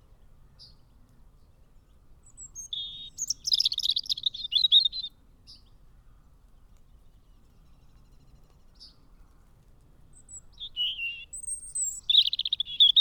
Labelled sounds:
European Robin (Erithacus rubecula)
- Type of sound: song